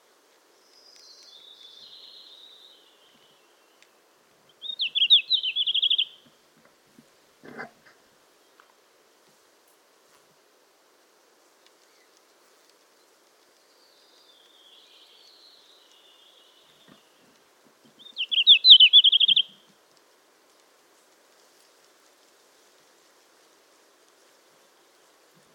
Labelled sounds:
Red-flanked Bluetail (Tarsiger cyanurus)
- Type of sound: song